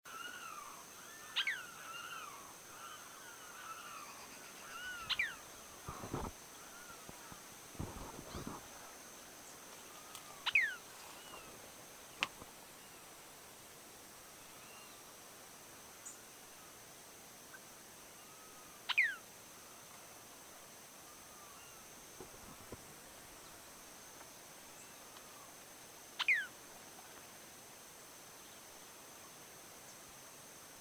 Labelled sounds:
Large Elaenia (Elaenia spectabilis)
- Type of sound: call
- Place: Establecimiento El Ceibo, Romang, San Javier, Santa Fe, Argentina
- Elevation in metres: 70
- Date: 2010-03-26 14:00